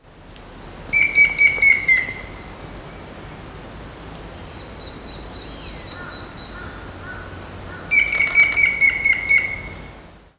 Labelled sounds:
Grey-headed Woodpecker (Picus canus)
- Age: adult
- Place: 奧萬大, Taiwan
- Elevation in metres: 1300
- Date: 2021-04-27 08:35